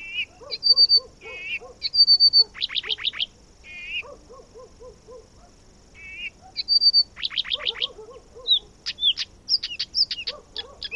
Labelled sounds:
Blyth's Reed Warbler (Acrocephalus dumetorum)
- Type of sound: song